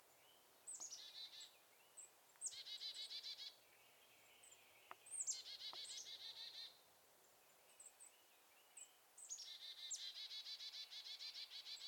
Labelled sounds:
Carolina Chickadee (Poecile carolinensis)
- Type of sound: call
- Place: Findlay Township (near Imperial), Allegheny County, Pennsylvania, United States
- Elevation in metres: 360
- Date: 2020-03-31 11:00